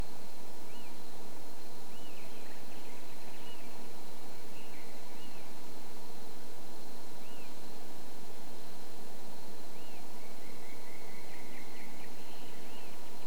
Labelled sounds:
Little Owl (Athene noctua)
- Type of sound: call
- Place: Beaumont-lès-Valence, Drôme, Auvergne-Rhône-Alpes, France
- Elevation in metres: 150
- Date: 2020-04-19 02:27